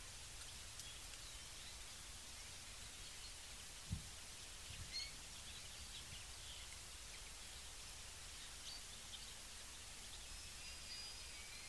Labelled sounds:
Common Linnet (Linaria cannabina)